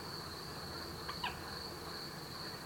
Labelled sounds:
Common Moorhen (Gallinula chloropus)
- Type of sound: flight call, nocturnal flight call
- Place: Coudray, Mayenne, Pays de la Loire, France
- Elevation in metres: 70
- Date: 2021-06-08 01:00